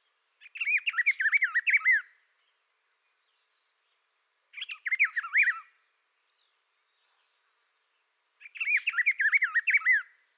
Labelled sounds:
Rufous-browed Peppershrike (Cyclarhis gujanensis)
- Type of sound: song